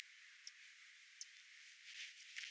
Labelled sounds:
Dusky Warbler (Phylloscopus fuscatus)
- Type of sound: call
- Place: Schalkwijk, Houten, Utrecht, Netherlands
- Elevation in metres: 0
- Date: 2017-10-31 16:50